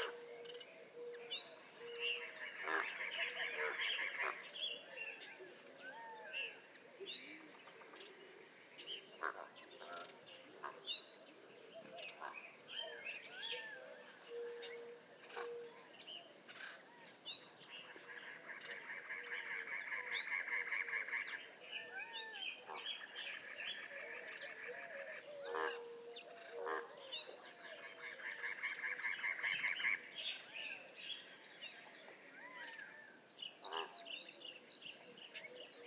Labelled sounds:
Northern Raven (Corvus corax)
- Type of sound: call